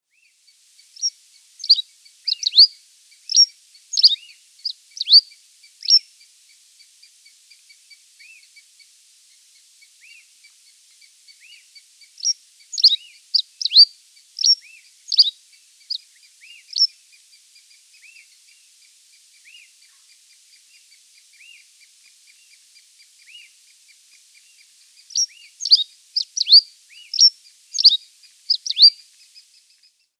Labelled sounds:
Patagonian Sierra Finch (Phrygilus patagonicus)
- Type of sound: song
- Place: PN Lago Puelo, Chubut, Argentina